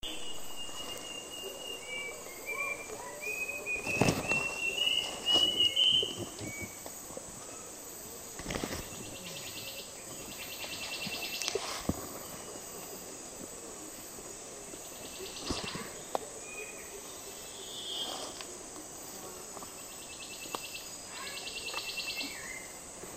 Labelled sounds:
Ochre-collared Monarch (Arses insularis)
- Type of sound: call
- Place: Karawari Lodge, East Sepik Province, Papua New Guinea
- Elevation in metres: 50
- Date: 2017-09-30 09:30